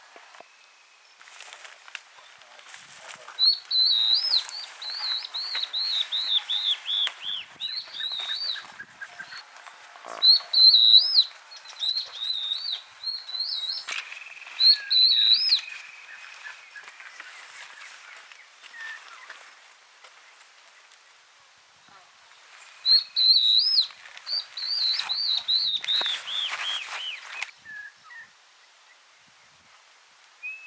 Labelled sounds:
Stripe-backed Antbird (Myrmorchilus strigilatus)
- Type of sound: call
- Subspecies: strigilatus
- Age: adult
- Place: Chapada do Araripe. National Forest above Crato, Brazil
- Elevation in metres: 900
- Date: 2022-03-18 09:00
- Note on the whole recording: Single individual calling